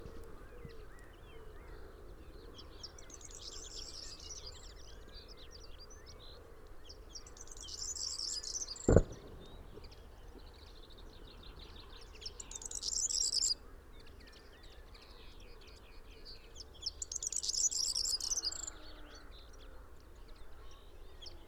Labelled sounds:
Corn Bunting (Emberiza calandra)
- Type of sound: song
- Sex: male
- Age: adult
- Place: Ryedale District (near West Lutton), North Yorkshire, England, United Kingdom
- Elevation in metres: 100
- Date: 2021-04-04 07:08